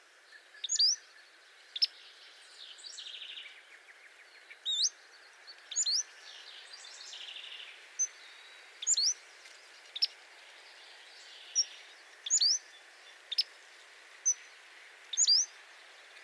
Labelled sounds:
Pacific-slope Flycatcher (Empidonax difficilis)